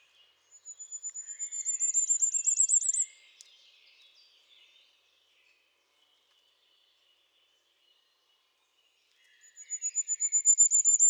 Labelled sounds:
Common Firecrest (Regulus ignicapilla)
- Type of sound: song
- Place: Rochefort-en-Yvelines, Yvelines, Île-de-France, France
- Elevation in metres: 110
- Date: 2020-05-16 21:00